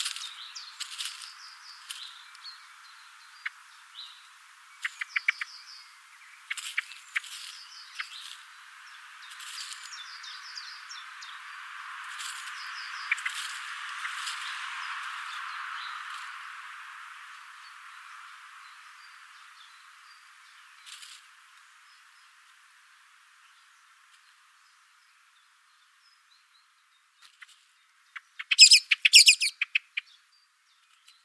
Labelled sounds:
Common Blackbird (Turdus merula)